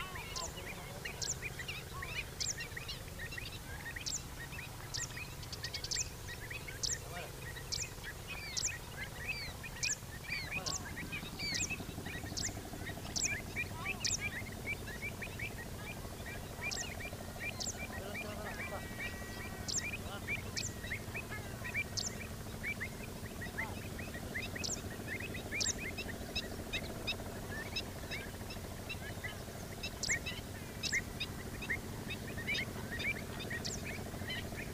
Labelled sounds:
Zitting Cisticola (Cisticola juncidis)
- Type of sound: song